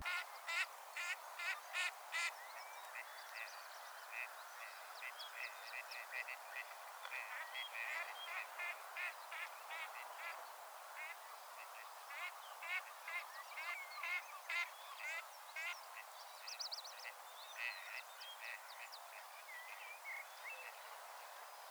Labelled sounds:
Gadwall (Mareca strepera)
- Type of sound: call, flight call
- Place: Île du Loc'h, France
- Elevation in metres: 0
- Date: 2023-05-22 10:30